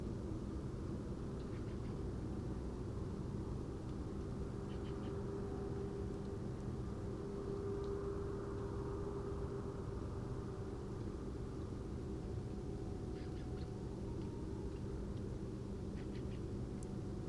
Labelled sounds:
Ring Ouzel (Turdus torquatus)
- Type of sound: nocturnal flight call
- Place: Saint-Junien, Haute-Vienne, Nouvelle-Aquitaine, France
- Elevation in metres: 220
- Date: 2021-11-05 00:38